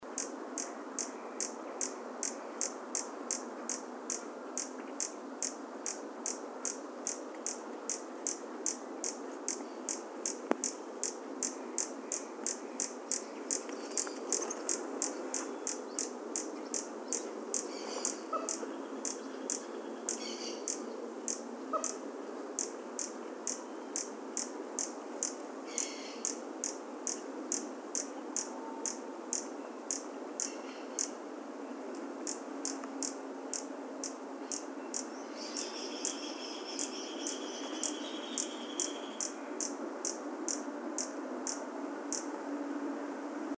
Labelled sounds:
White-bellied Hummingbird (Elliotomyia chionogaster)
- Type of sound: call
- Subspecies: hypoleuca
- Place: Jardin Botanico Santa Cruz, Bolivia
- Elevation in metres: 400
- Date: 2007-06-29 07:30